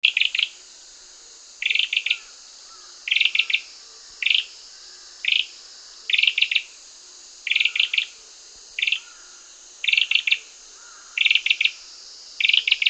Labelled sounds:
Okinawa Robin (Larvivora namiyei)
- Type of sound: call
- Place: Kunigami, Okinawa, Japan
- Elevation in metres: 200
- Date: 2003-07-16 11:30